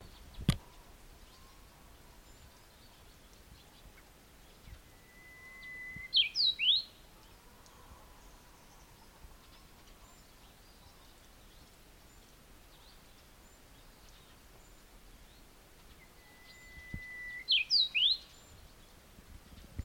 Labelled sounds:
Brown-flanked Bush Warbler (Horornis fortipes)
- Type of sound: song
- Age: adult
- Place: Lava, Darjeeling, West Bengal, India
- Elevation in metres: 2000
- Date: 2020-03-11 06:00